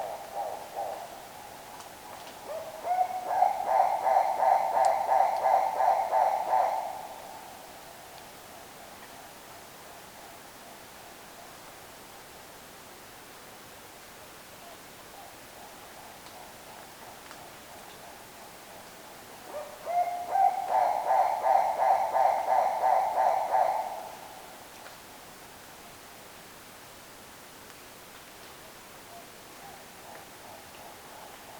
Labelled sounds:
Livingstone's Turaco (Tauraco livingstonii)
- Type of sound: song